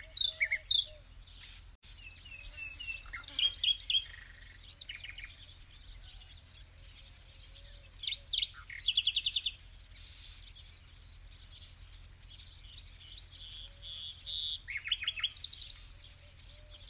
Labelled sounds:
Common Nightingale (Luscinia megarhynchos)
- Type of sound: song